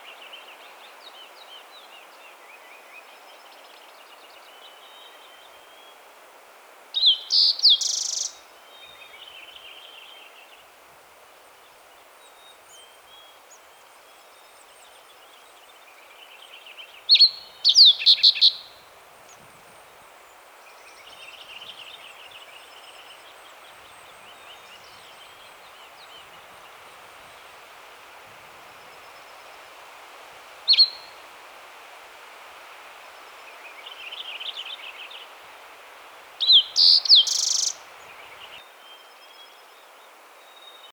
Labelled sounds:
Green-tailed Towhee (Pipilo chlorurus)
- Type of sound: song